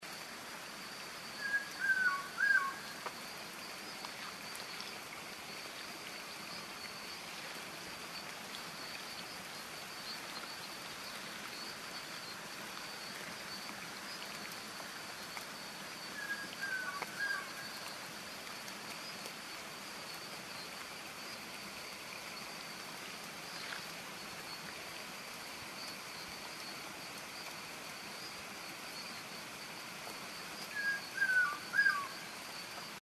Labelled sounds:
Chestnut-crowned Antpitta (Grallaria ruficapilla)
- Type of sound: song
- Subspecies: connectens
- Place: Carretera El Cisne - Ambocas, Loja, Ecuador
- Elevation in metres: 2000
- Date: 2010-12-26 12:00